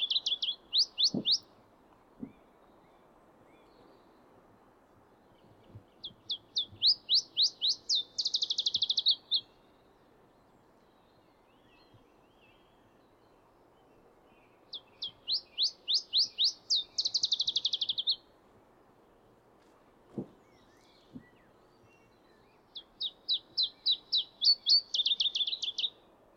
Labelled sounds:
Iberian Chiffchaff (Phylloscopus ibericus)
- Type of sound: song